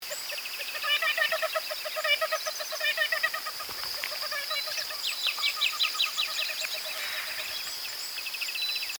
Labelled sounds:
Lesser Nighthawk (Chordeiles acutipennis)
- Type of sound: call, flight call
- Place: Sasabe, Pima County, Arizona, United States
- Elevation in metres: 1000
- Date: 2019-07-23 05:30